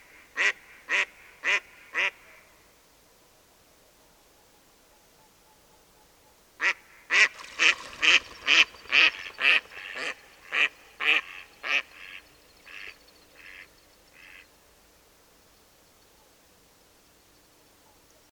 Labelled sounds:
Mallard (Anas platyrhynchos)
- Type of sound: call